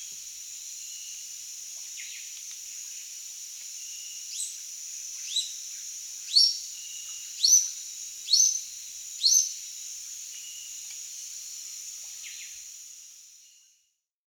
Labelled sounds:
Orange-eyed Flatbill (Tolmomyias traylori)
- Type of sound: song